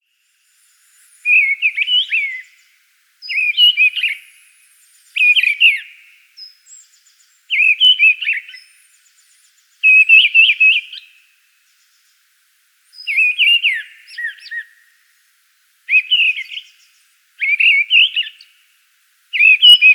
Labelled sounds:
Mistle Thrush (Turdus viscivorus)
- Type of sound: song
- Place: Bennewohlder Wald, Dithmarschen, Schleswig-Golstein, Germany
- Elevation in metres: 10
- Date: 2012-03-04